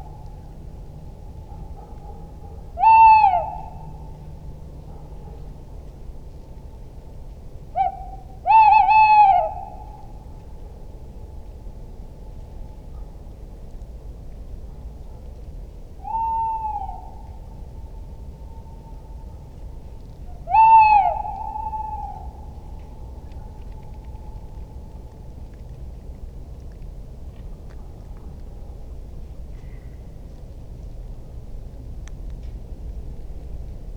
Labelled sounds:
Tawny Owl (Strix aluco)
- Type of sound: song